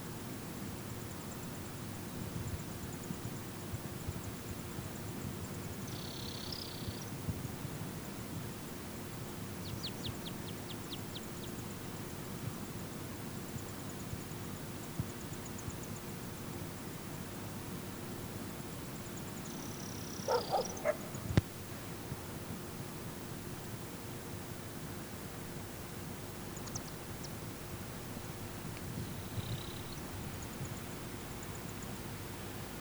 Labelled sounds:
Cream-winged Cinclodes (Cinclodes albiventris)
- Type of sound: song